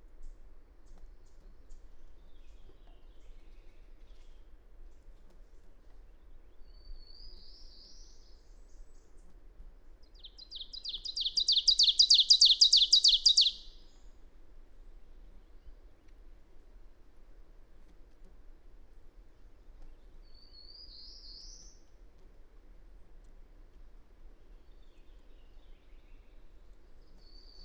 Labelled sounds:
Ovenbird (Seiurus aurocapilla)
- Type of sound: song